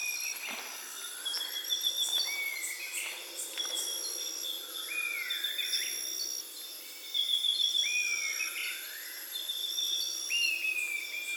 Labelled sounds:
Dusky-tailed Flatbill (Ramphotrigon fuscicauda)
- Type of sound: call, song, subsong
- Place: North of Extrema, Departamento de Pando, Bolivia
- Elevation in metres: 320
- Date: 2021-10-15 06:36
- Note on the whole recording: Tall terra firme forest not much bamboo! It sounds to me more or less like a Dusky-tailed Flatbill but the habitat was not typical for this species